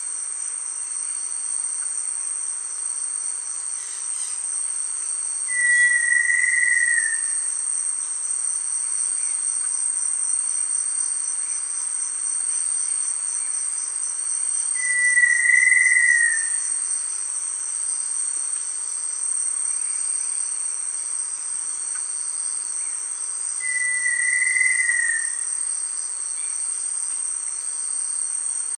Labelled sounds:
Little Tinamou (Crypturellus soui)
- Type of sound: song